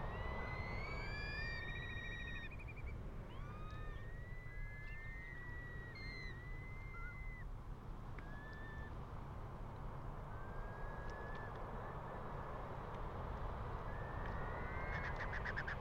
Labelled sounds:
Eurasian Whimbrel (Numenius phaeopus)
- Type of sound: call